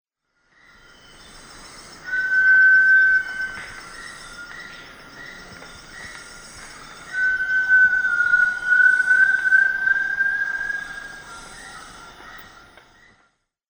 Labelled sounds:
Variegated Tinamou (Crypturellus variegatus)
- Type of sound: song
- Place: Sucumbíos: 'Sacha Lodge', n bank Río Napo, Ecuador
- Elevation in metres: 220